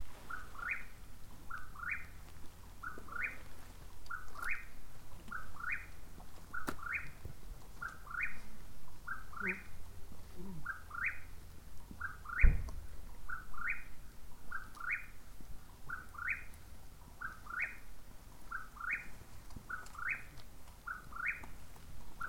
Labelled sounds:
Mexican Whip-poor-will (Antrostomus arizonae)
- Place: Madera Canyon, Santa Cruz County, Arizona, United States
- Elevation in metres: 1400
- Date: 2020-04-27 16:30